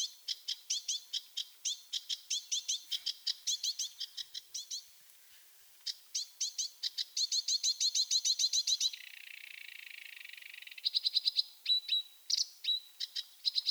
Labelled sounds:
Sedge Warbler (Acrocephalus schoenobaenus)
- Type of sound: song